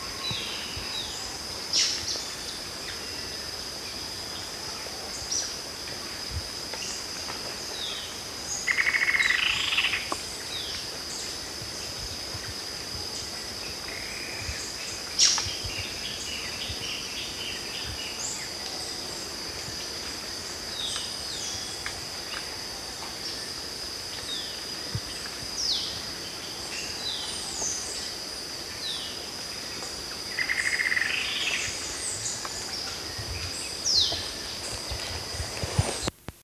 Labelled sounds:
Rusty-winged Antwren (Herpsilochmus frater)
- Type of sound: song